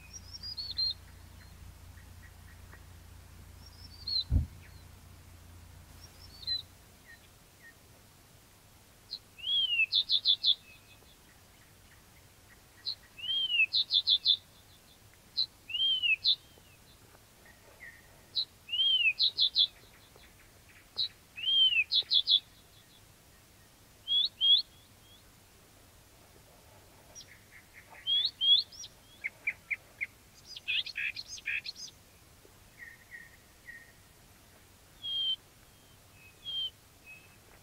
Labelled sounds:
Blyth's Reed Warbler (Acrocephalus dumetorum)